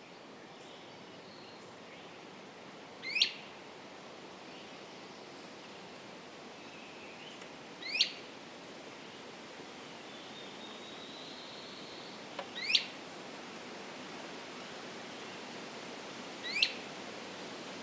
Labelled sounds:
Great Crested Flycatcher (Myiarchus crinitus)
- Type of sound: call